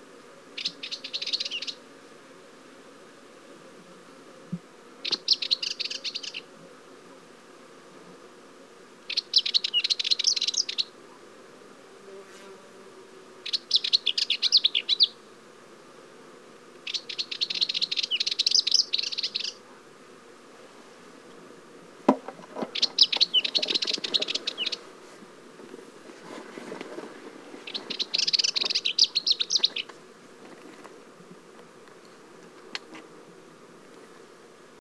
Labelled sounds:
Rüppell's Warbler (Curruca ruppeli)
- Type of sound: song